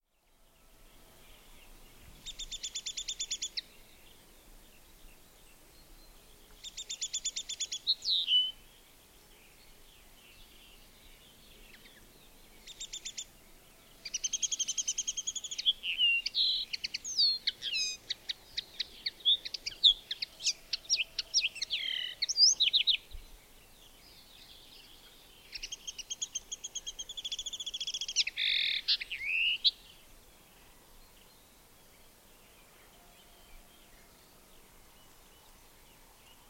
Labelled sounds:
Common Linnet (Linaria cannabina)
- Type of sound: song
- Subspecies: cannabina
- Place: Järveküla, Tarvastu Parish, Viljandi County, Estonia
- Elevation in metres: 50
- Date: 2017-07-09 06:00
- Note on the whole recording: All three recording of the same bird. Noise removal w/ Audacity